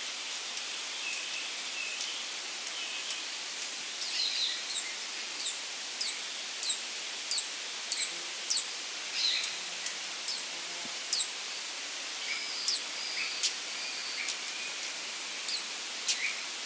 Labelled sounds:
Versicolored Emerald (Chrysuronia versicolor)